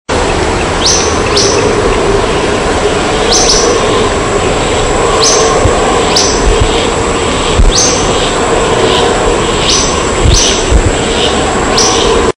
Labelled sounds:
Plain Xenops (Xenops minutus)
- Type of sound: call
- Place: Monte Alegre, state of Pará, Brazil
- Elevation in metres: 100
- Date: 2006-09-24 08:00
- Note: white sand forest